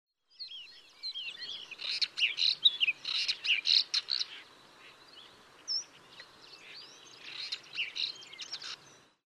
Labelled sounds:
Buff-streaked Chat (Campicoloides bifasciatus)
- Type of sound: song
- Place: Sani Pass road, Kwazulu-Natal, South Africa
- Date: 2014-10-28 07:00